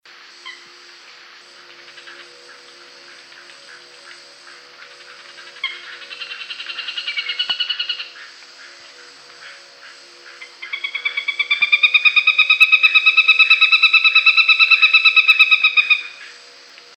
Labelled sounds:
Orange-breasted Falcon (Falco deiroleucus)
- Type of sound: call, song
- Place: Rio Tapajós, Apuí, Amazonas, Brazil
- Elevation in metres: 107
- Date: 2008-03-13 9:52
- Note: DCB 618-9Bc, male and female pearched